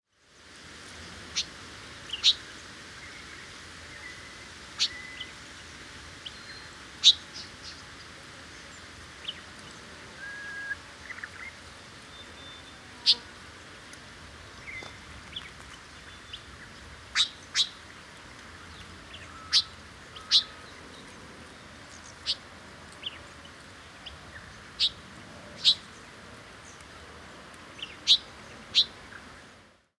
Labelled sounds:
Shy Heathwren (Hylacola cauta)
- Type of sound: call
- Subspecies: macrorhyncha
- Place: Nombinnie Nature Reserve, New South Wales, Australia
- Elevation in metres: 160
- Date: 2021-10-08 10:00